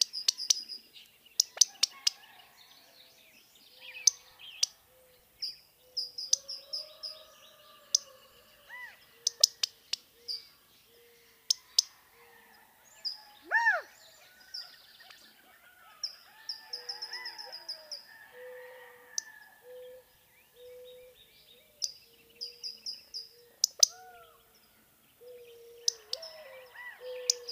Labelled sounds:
California Quail (Callipepla californica)